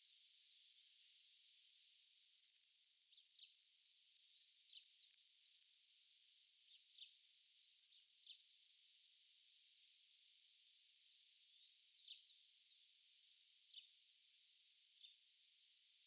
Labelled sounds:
White-crested Tyrannulet (Serpophaga subcristata)
- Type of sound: song